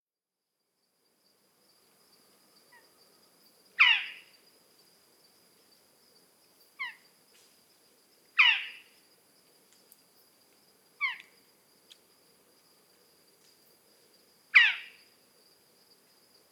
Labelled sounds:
Australian Owlet-nightjar (Aegotheles cristatus)
- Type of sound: call
- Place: Yuraygir National Park, New South Wales, Australia
- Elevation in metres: 10
- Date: 2015-10-17 21:30
- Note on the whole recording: Three birds calling in this cut